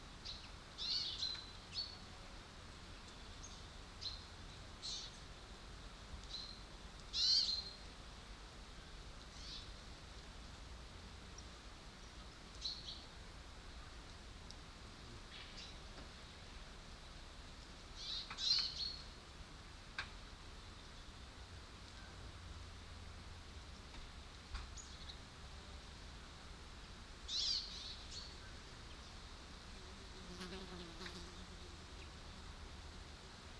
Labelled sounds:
Brambling (Fringilla montifringilla)
- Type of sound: call